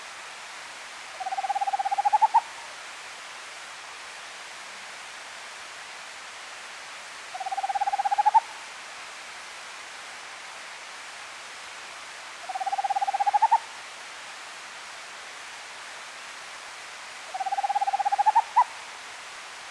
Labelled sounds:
Tropical Screech Owl (Megascops choliba)
- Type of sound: song